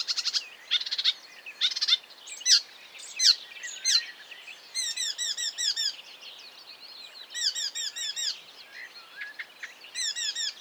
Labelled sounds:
Icterine Warbler (Hippolais icterina)
- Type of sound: song